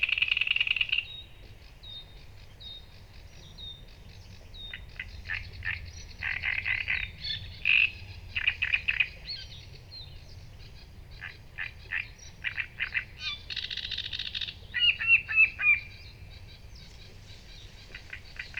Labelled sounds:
Great Reed Warbler (Acrocephalus arundinaceus)
- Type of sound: song